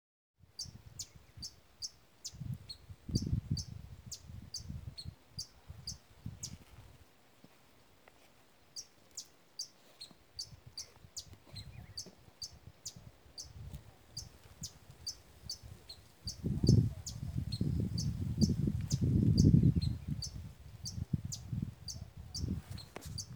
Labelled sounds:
White-vented Violetear (Colibri serrirostris)
- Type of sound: aberrant, song
- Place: Brasília, Distrito Federal, Brazil
- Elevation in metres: 1200
- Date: 2021-03-11 12:00